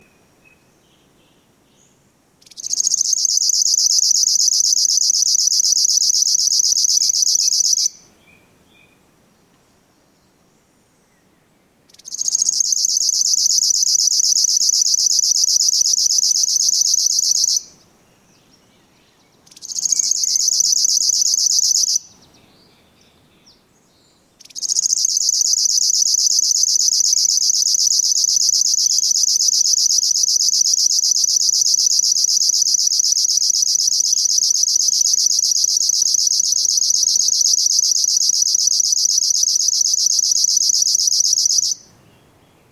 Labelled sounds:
River Warbler (Locustella fluviatilis)
- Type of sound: song
- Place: Beijumerbos, Groningen, Groningen, Netherlands
- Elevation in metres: -2
- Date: 2011-07-03